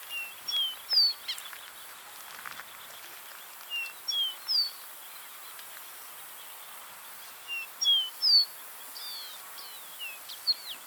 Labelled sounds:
Dark-throated Seedeater (Sporophila ruficollis)
- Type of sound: song
- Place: Aerodromo de Chajari, Chajari, Dpto. Federacion, Entre Rios, Argentina
- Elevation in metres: 67
- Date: 2009-12-14 14:00
- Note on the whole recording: In a modified grassland dominated by exotic species (Sorghum halepense, Ammi spp.). Between 5 - 10 males in the area